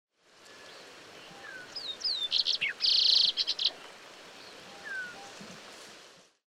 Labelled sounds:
Brimstone Canary (Crithagra sulphurata)
- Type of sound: song
- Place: Kawambwa area, Luapula province, Zambia
- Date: 2016-09-17 09:00